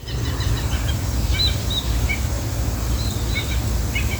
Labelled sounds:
White-cheeked Pintail (Anas bahamensis)
- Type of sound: call
- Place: Ilha do Pontal, Piratininga, Niterói, Brazil
- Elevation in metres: 0
- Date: 2019-08-29 15:15
- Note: A paddling among the stilts. There were around 150 ducks